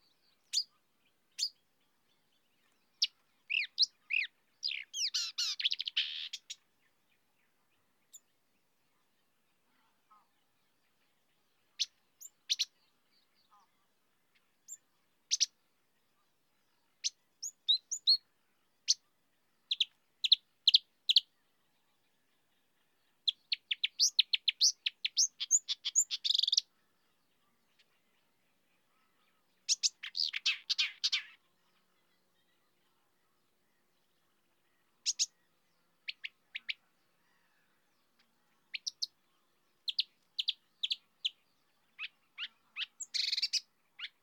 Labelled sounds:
Marsh Warbler (Acrocephalus palustris)
- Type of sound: song